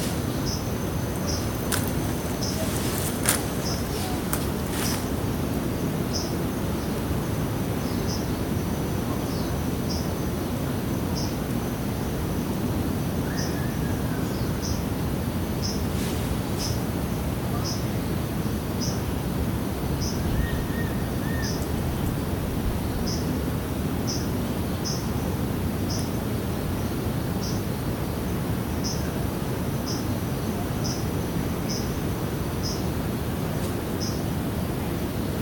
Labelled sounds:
Arctic Warbler (Phylloscopus borealis)
- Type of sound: call